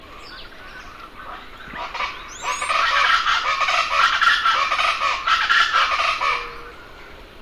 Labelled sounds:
Rufous-vented Chachalaca (Ortalis ruficauda)
- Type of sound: dawn chorus
- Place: Morrocoy NP, Falcon, Venezuela
- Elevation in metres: 0
- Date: 1996-11-17 07:00
- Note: ID certainty 100%. (Archiv. tape 47 side A track 37 seq. C)